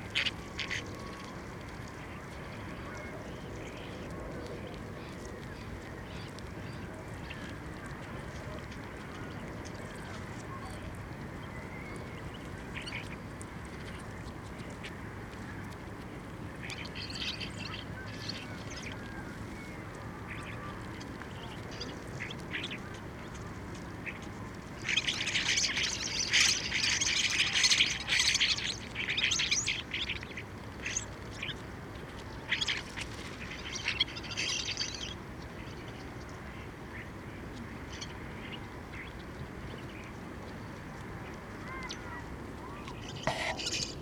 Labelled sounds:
Common Starling (Sturnus vulgaris)